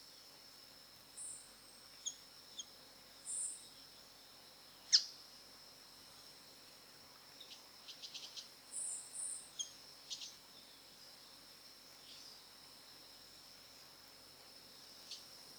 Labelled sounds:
Black-and-cinnamon Fantail (Rhipidura nigrocinnamomea)
- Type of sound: call